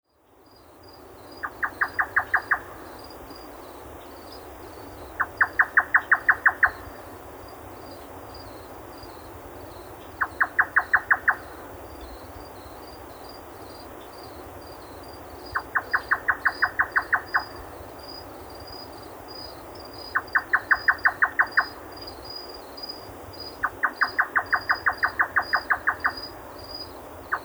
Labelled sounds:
Grey Nightjar (Caprimulgus jotaka)
- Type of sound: song
- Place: Bonday, Paro, Bhutan
- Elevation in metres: 2200
- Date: 2018-05-17 03:00
- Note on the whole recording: Sitting in tree-top, river noise in background. A very common species in open land with scattered trees. Røde NTG3 & SoundDevices MixPre-3